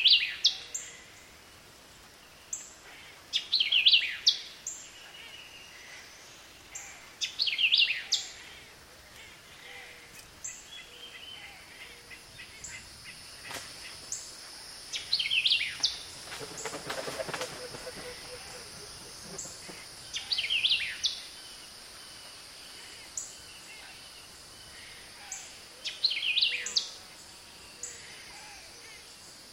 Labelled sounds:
White-eyed Vireo (Vireo griseus)
- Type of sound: song